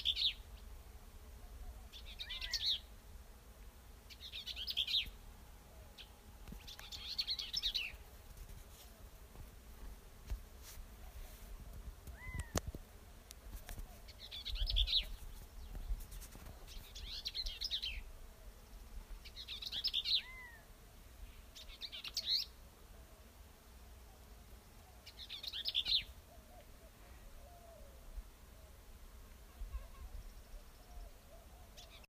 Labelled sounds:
Bell's Vireo (Vireo bellii)
- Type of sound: song